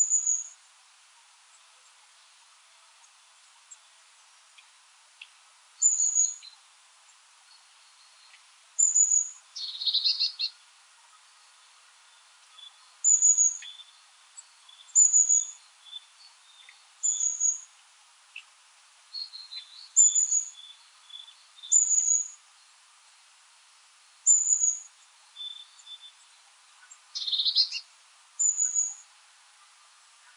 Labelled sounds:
Long-tailed Tit (Aegithalos caudatus)
- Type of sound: call